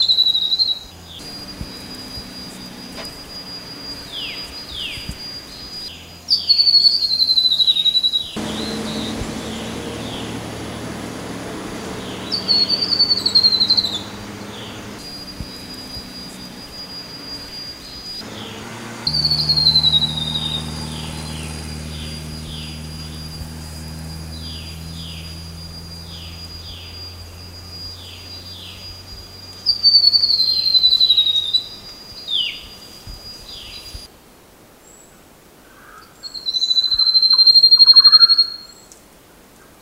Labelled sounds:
Grey-throated Babbler (Stachyris nigriceps)
- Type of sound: song